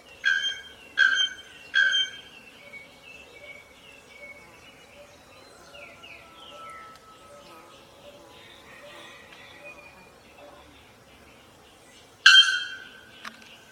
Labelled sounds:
Bare-throated Bellbird (Procnias nudicollis)
- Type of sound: song